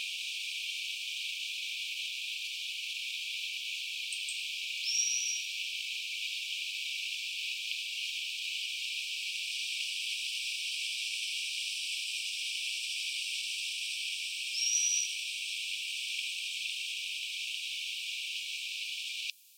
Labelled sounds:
Bornean Whistling Thrush (Myophonus borneensis)
- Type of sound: call